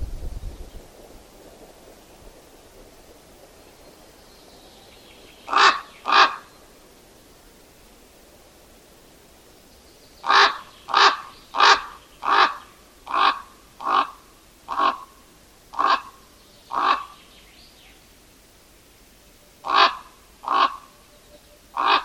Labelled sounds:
Northern Raven (Corvus corax)
- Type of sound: call